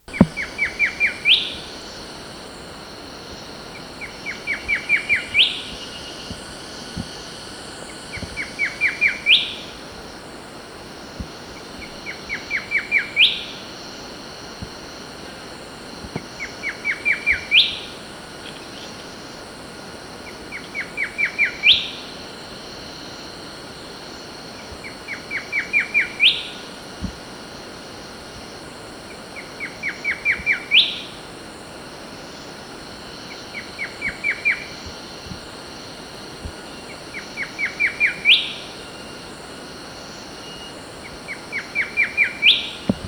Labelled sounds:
Sulphur-vented Whistler (Pachycephala sulfuriventer)
- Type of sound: song
- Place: Lore Lindu National Park, Sulawesi, Indonesia
- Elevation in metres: 1900
- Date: 1997-08-07